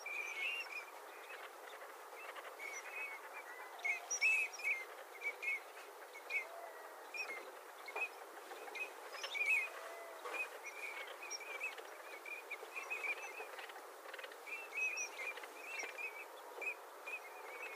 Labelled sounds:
Eurasian Teal (Anas crecca)
- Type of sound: alarm call, flight call
- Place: Le Teich, Gironde, Aquitaine, France
- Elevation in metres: 0
- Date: 2014-02-19 11:00
- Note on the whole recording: a big group of birds